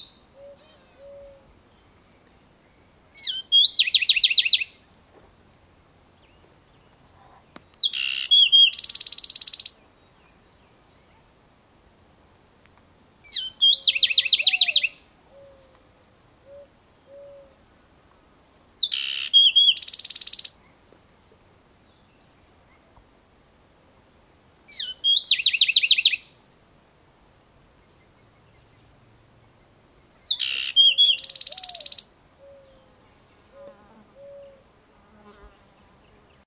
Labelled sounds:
Zapata Wren (Ferminia cerverai)
- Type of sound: song